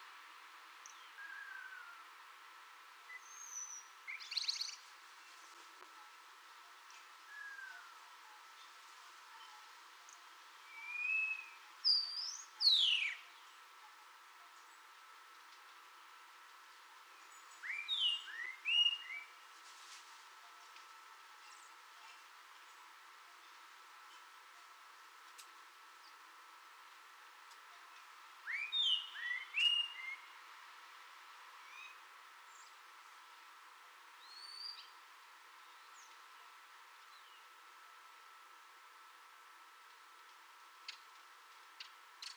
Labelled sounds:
Spotless Starling (Sturnus unicolor)
- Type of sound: song